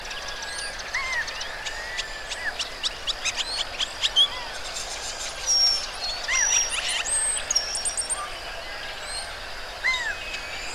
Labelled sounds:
Sinaloa Crow (Corvus sinaloae)
- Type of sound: call
- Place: San Blas area, Nayarit 0 -, Mexico
- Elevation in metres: 50
- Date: 2002-04-02 07:00